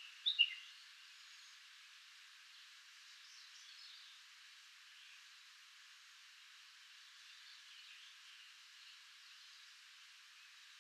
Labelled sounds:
Summer Tanager (Piranga rubra)
- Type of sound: song